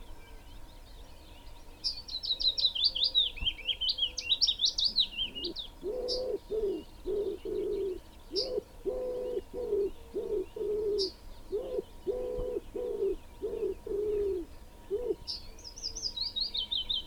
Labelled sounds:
Willow Warbler (Phylloscopus trochilus)
- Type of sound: song